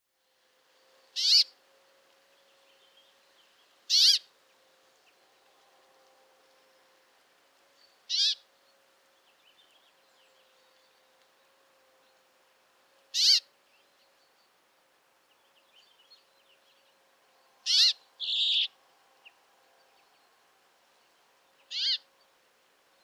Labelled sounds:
Brambling (Fringilla montifringilla)
- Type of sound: call, flight call, subsong
- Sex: male
- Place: Sääre, Saaremaa Parish, Saare maakond, Estonia
- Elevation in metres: 0
- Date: 2021-10-13 07:30